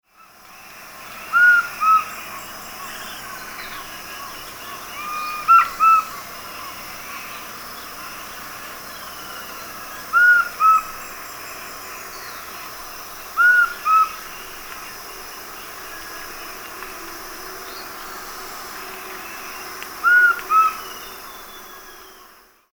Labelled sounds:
Large-headed Flatbill (Ramphotrigon megacephalum)
- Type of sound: canto
- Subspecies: bolivianum
- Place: Fazenda Experimental Catuaba, Brazil
- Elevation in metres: 220
- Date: 2018-07-17 08:25